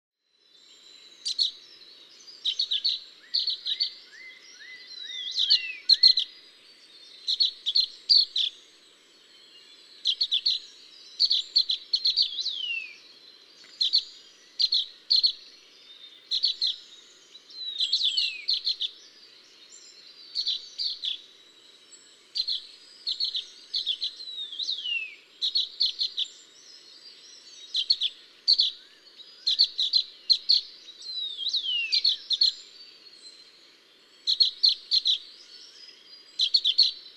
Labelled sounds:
Black-capped White-eye (Zosterops atricapilla)
- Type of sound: song
- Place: Mount Kinabalu lower slopes, Sabah, Borneo, Malaysia
- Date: 2017-02-05 06:00